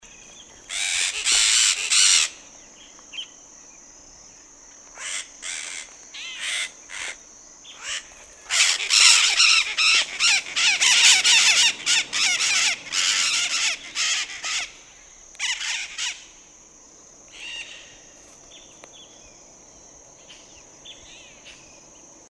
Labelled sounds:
Blue-crowned Parakeet (Thectocercus acuticaudatus)
- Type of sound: call
- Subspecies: acuticaudatus
- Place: Pousada Caiman, Miranda, MS, Brazil
- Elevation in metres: 120
- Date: 2006-07-03 17:00
- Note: Perched, then taking flight at 8.9s